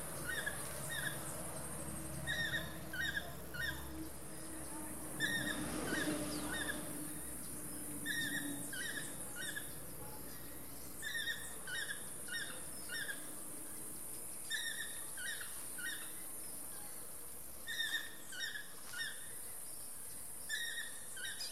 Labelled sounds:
Yellow-throated Toucan (Ramphastos ambiguus)
- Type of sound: song